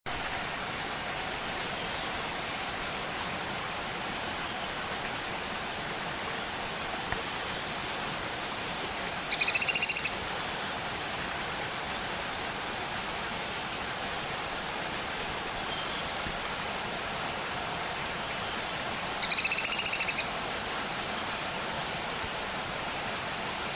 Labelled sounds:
Gold-ringed Tanager (Bangsia aureocincta)
- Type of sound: song
- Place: Las Tangaras. El Carmen. Choco, Colombia
- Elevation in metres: 1950
- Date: 2012-08-20 07:14